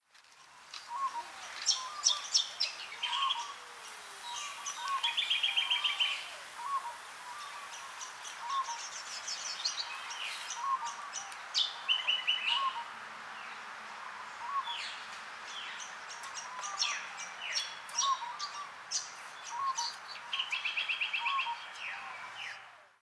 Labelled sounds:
Brown Honeyeater (Lichmera indistincta)
- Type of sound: song
- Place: Manunda, Cairns Regional, Queensland, Australia
- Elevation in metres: 0
- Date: 2017-07-20 08:00